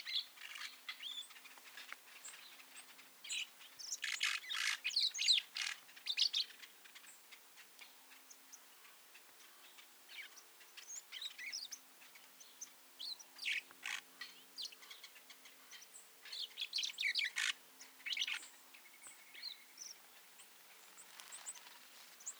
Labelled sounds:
Lark Sparrow (Chondestes grammacus)
- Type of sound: song